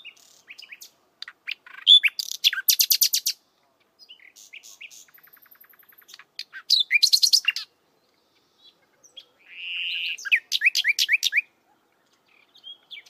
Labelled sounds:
Common Nightingale (Luscinia megarhynchos)
- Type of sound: aberrant